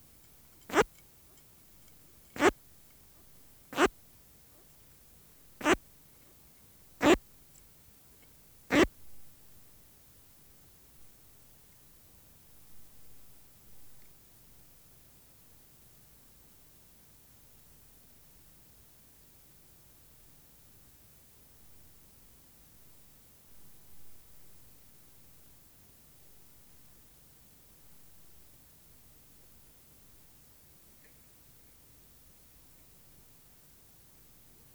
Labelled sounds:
Poecilimon luschani
- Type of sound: calling song